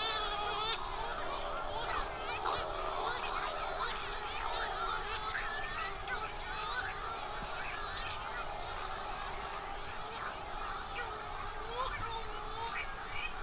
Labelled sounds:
Scopoli's Shearwater (Calonectris diomedea)
- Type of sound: song